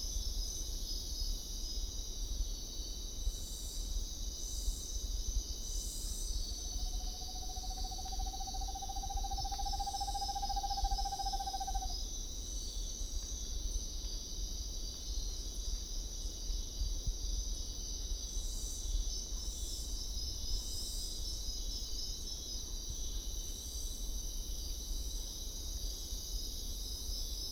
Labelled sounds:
Foothill Screech Owl (Megascops roraimae)
- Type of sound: song